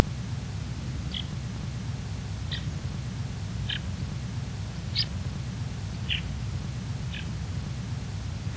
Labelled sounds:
Pectoral Sandpiper (Calidris melanotos)
- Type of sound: flight call
- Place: Tory Island, County Donegal, County Donegal, Ireland
- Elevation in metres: 10
- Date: 2021-08-30 07:00
- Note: This bird arrived with meadow pipits which were cut from the audio for purposes of clarity